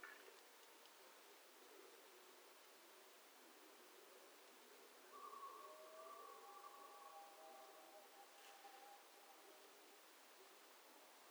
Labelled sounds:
Common Loon (Gavia immer)